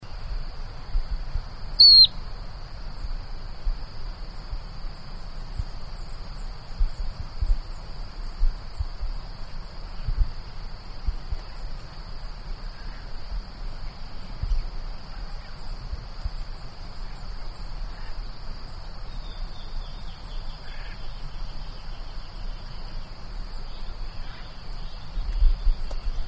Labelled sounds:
Rufous Casiornis (Casiornis rufus)
- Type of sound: call
- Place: Emas National Park, Goias state, Brazil
- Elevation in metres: 830
- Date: 2008-03-05 06:50
- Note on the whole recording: 20s interval between calls removed